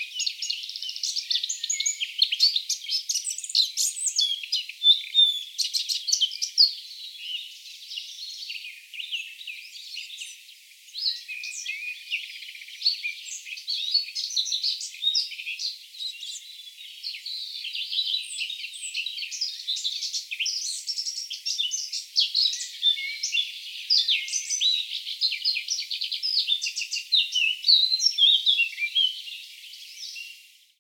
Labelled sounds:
Eurasian Blackcap (Sylvia atricapilla)
- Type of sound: song